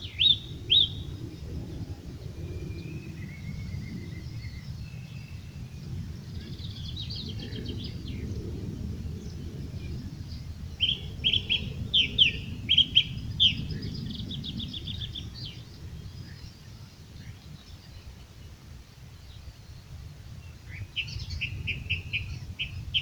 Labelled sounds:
Song Thrush (Turdus philomelos)
- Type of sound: song